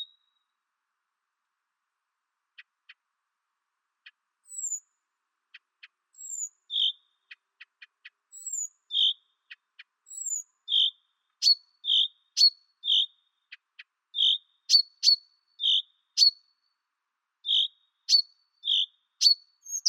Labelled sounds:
Blyth's Reed Warbler (Acrocephalus dumetorum)
- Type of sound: song